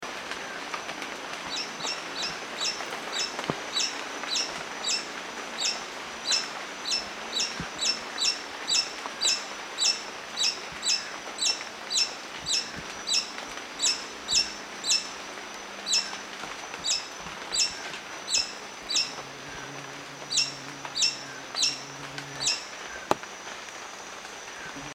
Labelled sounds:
Great-billed Hermit (Phaethornis malaris)
- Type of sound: call
- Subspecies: ochraceiventris
- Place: Mâncio Lima, State of Acre, Brazil
- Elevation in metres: 360
- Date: 2019-05-13 07:00